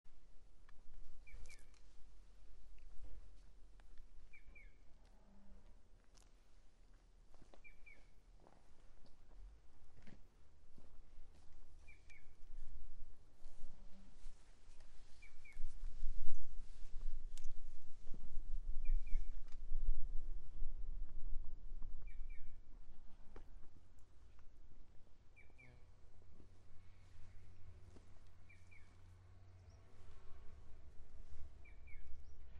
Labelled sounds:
Bolivian Antpitta (Grallaria cochabambae)
- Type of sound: call
- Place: Bosque Siberia, Santa Cruz, Bolivia
- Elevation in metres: 2600
- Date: 2016-09-10 10:30
- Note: Same individual as in XC351780